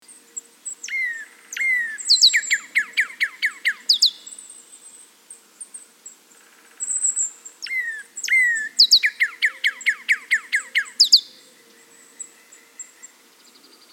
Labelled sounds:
Northern Cardinal (Cardinalis cardinalis)
- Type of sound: song
- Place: Miesville Ravine Park Reserve, Goodhue County, Minnesota, United States
- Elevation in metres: 220
- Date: 2014-04-18 08:00
- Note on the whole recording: Call from a bird at the top of a leafless tree. Several song phrases end with churrrs. Recording level a bit too hot. Overcast and cold. Recorded with homemade parabolic reflector and Sony PCM-M10. HPF